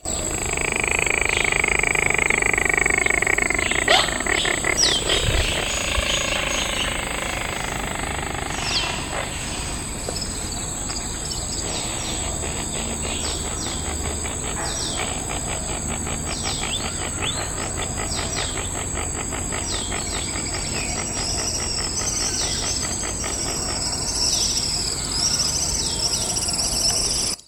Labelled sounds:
Red-legged Crake (Rallina fasciata)
- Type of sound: call
- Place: Kinta District (near Ipoh), Perak, Malaysia
- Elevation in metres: 50
- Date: 2022-10-06 10:00